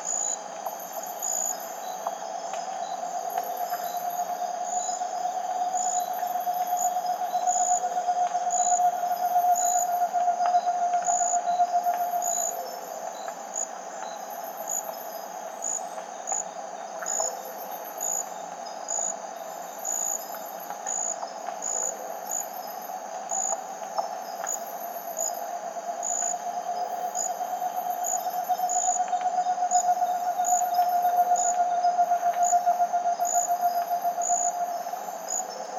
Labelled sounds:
Tawny-bellied Screech Owl (Megascops watsonii)
- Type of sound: song